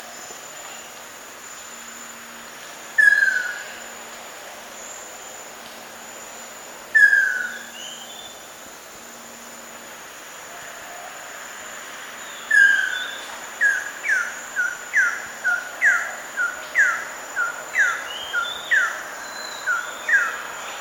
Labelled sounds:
Ruddy Kingfisher (Halcyon coromanda)
- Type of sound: song
- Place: Pangnga National Mangrove Forest, Thailand
- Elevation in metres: 10
- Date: 2020-03-23 07:00